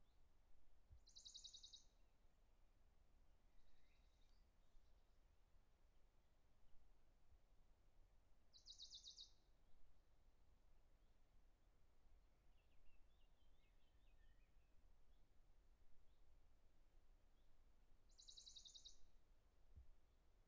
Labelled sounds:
Western Bonelli's Warbler (Phylloscopus bonelli)
- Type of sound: song
- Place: Arrondissement de Die (near Gigors-et-Lozeron), Drôme, Auvergne-Rhône-Alpes, France
- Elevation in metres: 440
- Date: 2023-06-07 16:00